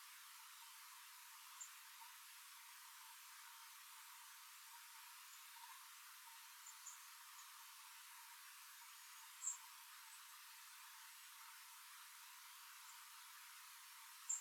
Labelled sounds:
Marsh Tit (Poecile palustris)
- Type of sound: call